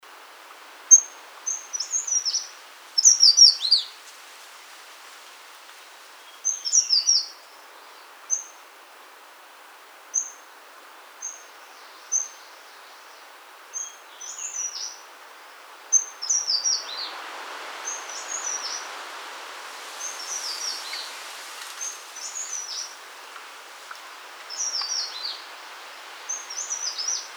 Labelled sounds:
Ashy-throated Warbler (Phylloscopus maculipennis)
- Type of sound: song
- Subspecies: maculipennis
- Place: Mt Bidoup peak, Vietnam
- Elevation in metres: 2200
- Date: 2014-03-06 06:42
- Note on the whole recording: Same bird as XC200835